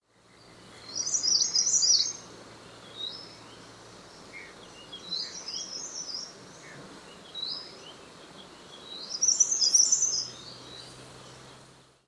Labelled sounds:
Davison's Leaf Warbler (Phylloscopus intensior)
- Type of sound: song
- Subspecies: muleyitensis
- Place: Doi Ang Khang, North Western Thailand, Thailand
- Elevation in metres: 1400
- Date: 2011-12-16 06:00